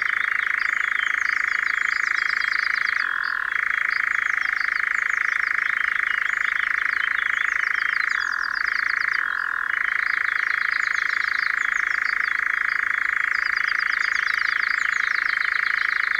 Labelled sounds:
European Nightjar (Caprimulgus europaeus)
- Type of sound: song